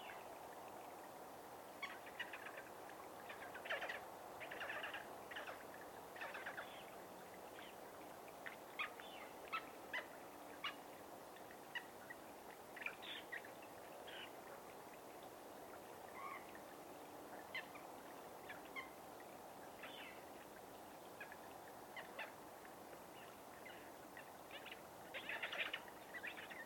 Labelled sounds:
Black-tailed Godwit (Limosa limosa)
- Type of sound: call